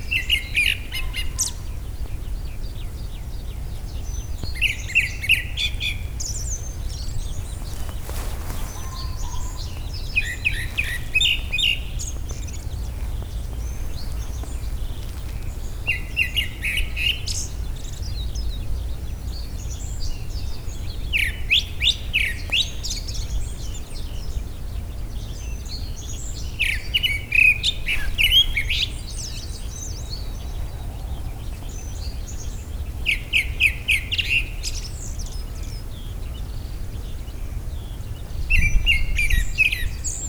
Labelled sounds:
Grey-backed Thrush (Turdus hortulorum)
- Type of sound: song